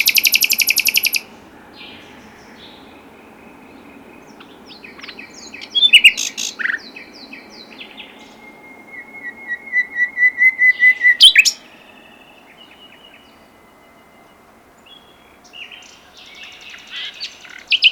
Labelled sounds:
Common Nightingale (Luscinia megarhynchos)
- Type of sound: song